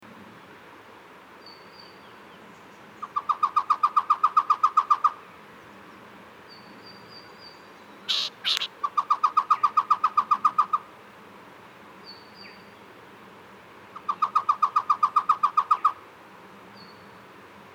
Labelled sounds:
Yellow-throated Honeyeater (Nesoptilotis flavicollis)
- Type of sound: call, song
- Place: Latrobe, Latrobe Council, Tasmania, Australia
- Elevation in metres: 10
- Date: 2019-08-13 9:00